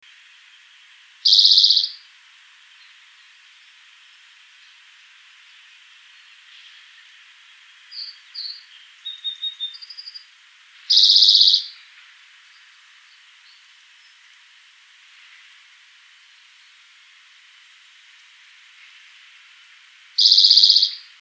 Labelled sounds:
Spotted Towhee (Pipilo maculatus)
- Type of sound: song
- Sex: male
- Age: adult
- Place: Willamette Bluff, North Portland, Multnomah County, Oregon, United States
- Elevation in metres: 50
- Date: 2019-03-13 13:26